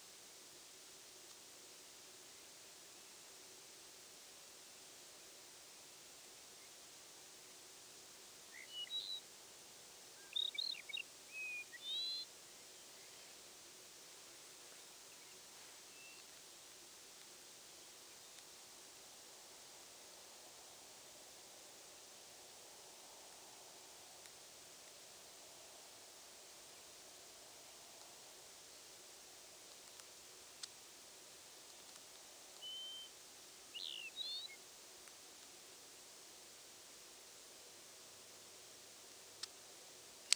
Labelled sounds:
Dupont's Lark (Chersophilus duponti)
- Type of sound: song